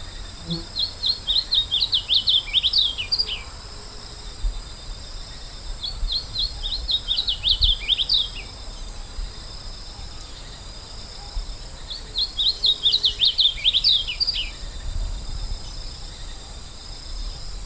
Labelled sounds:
Southern Yellowthroat (Geothlypis velata)
- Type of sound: song